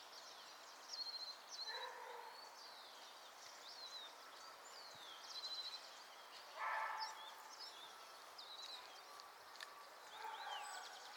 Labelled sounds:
Lesser Goldfinch (Spinus psaltria)
- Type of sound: call
- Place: Cundinamarca, Bogotá D.C., Parque La Florida, Colombia
- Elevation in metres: 2500
- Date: 2016-05-04 08:25